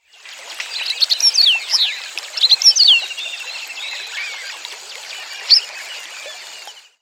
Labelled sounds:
White-browed Wagtail (Motacilla maderaspatensis)
- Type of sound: song
- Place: Chitwan (near Ratnanagar), Narayani, Central Region, Nepal
- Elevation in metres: 190
- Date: 2012-03-29 07:00